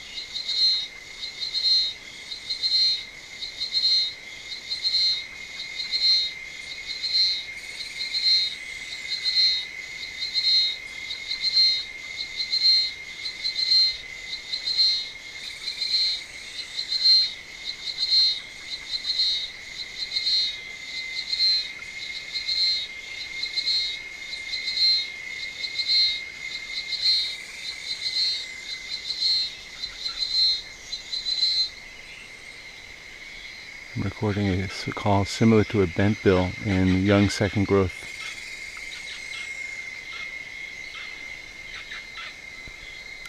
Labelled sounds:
Sepia-capped Flycatcher (Leptopogon amaurocephalus)
- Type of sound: song
- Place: Parque Nacional Patuca (Las Marías Abajo), Olancho, Honduras
- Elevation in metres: 260
- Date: 2014-04-19 05:00
- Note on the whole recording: A buzzy downslurred trill at 0:18 and 0:26, 0:38 and 0:49. Compares favorably to recordings of Leptopogon amaurocephalus from Belize and Venezuela (on XC). Habitat was young second-growth scrub in a pasture, close to edge of tropical rain forest. This species was documented (photographed in the hand and collected, see for example rich media published in eBird list) in natural forest a few hundred meters away from the recording location